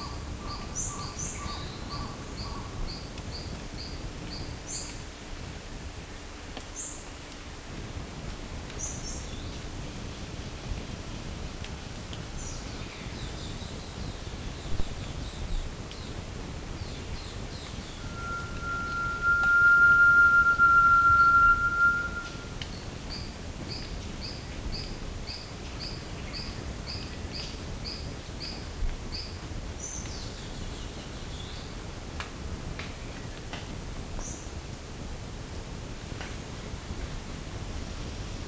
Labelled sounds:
Brazilian Tinamou (Crypturellus strigulosus)
- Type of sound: song